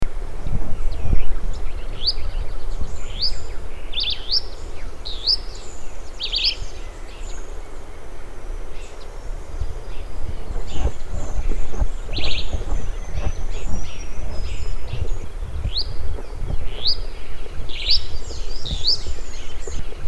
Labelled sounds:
Yellow-olive Flatbill (Tolmomyias sulphurescens)
- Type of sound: song
- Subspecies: sulphurescens
- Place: Forestal Belga (Cruce Caballero), San Pedro, Misiones, Argentina
- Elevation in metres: 420
- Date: 2019-10-11 10:00